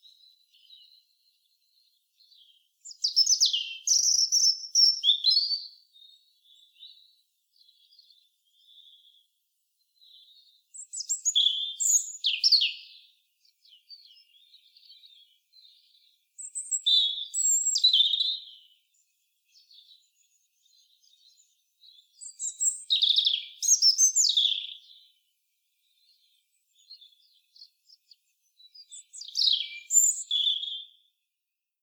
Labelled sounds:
European Robin (Erithacus rubecula)
- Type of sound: song